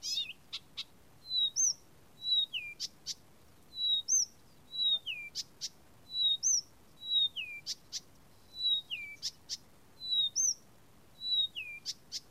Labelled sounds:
Blyth's Reed Warbler (Acrocephalus dumetorum)
- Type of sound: song